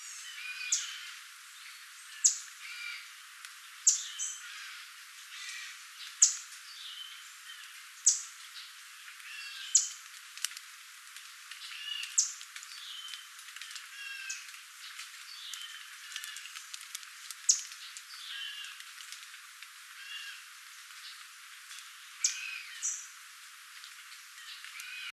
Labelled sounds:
American Redstart (Setophaga ruticilla)
- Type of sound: call